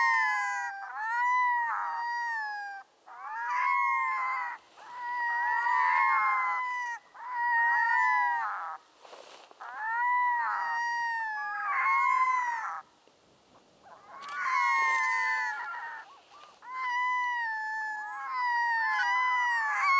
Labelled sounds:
Red-throated Loon (Gavia stellata)